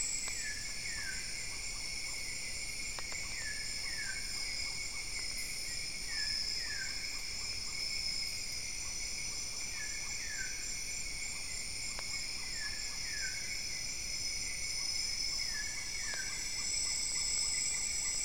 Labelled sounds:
Bates's Nightjar (Caprimulgus batesi)
- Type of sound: call, song
- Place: Lompole, Bandundu, Mai-Ndombe, Congo (Democratic Republic)
- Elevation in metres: 360
- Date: 2023-02-01